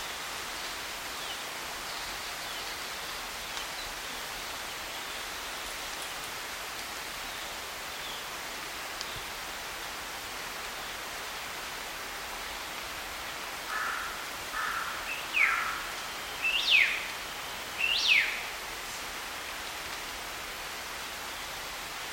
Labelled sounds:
Island Monarch (Monarcha cinerascens)
- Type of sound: song